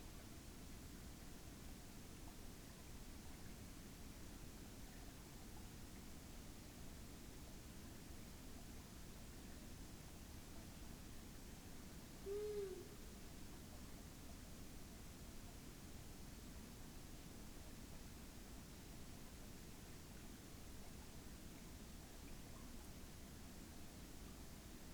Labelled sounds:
Long-eared Owl (Asio otus)